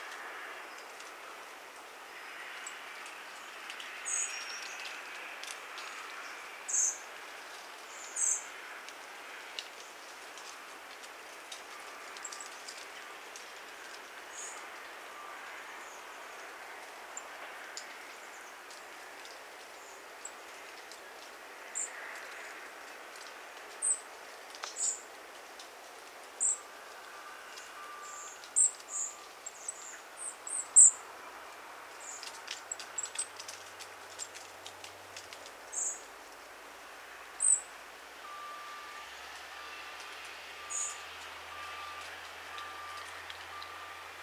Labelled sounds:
Common Firecrest (Regulus ignicapilla)
- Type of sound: call